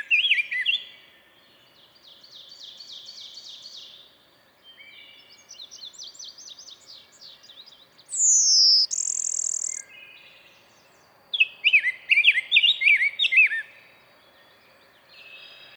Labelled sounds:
Blue-winged Warbler (Vermivora cyanoptera)
- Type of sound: song